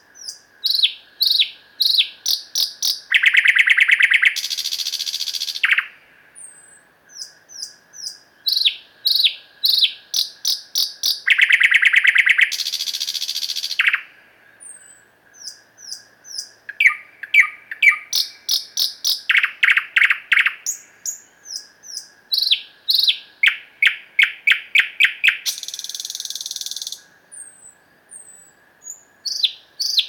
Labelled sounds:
Thrush Nightingale (Luscinia luscinia)
- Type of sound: song